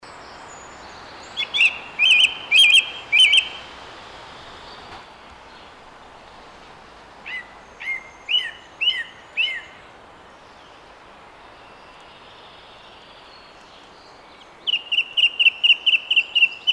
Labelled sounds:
Song Thrush (Turdus philomelos)
- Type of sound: song
- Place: Bog Wood, Hopetoun House, Queensferry, West Lothian, Scotland, United Kingdom
- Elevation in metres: 40
- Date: 2013-05-12 17:30